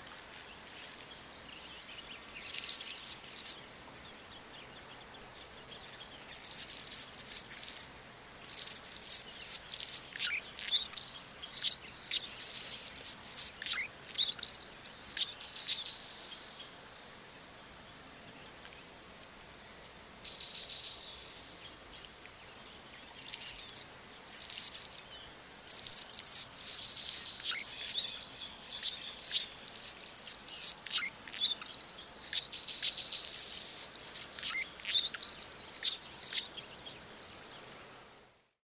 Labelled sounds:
Anna's Hummingbird (Calypte anna)
- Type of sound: song